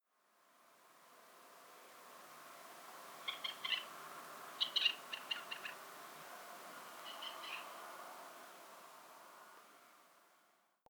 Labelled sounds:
Common Moorhen (Gallinula chloropus)
- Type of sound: aberrant, flight call, nocturnal flight call
- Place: Ida Gerhard, Netherlands
- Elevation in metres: 10
- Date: 2021-03-03 04:46